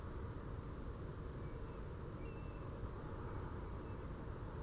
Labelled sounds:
Eurasian Stone-curlew (Burhinus oedicnemus)
- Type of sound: nocturnal flight call
- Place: Saint-Junien, Haute-Vienne, Nouvelle-Aquitaine, France
- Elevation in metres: 220
- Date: 2021-11-03 22:01